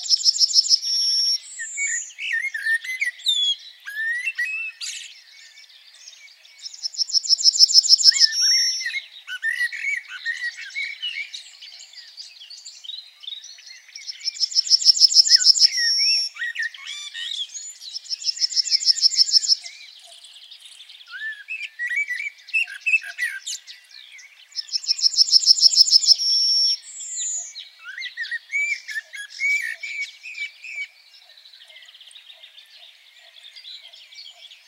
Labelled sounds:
Yellowhammer (Emberiza citrinella)
- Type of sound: song